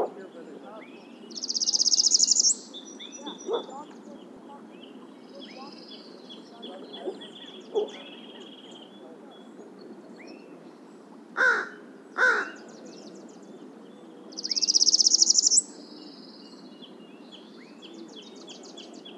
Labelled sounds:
Northern Parula (Setophaga americana)
- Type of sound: song